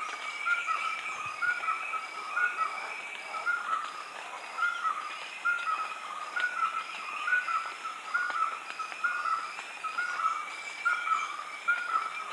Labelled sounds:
Chestnut-headed Crake (Rufirallus castaneiceps)
- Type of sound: duet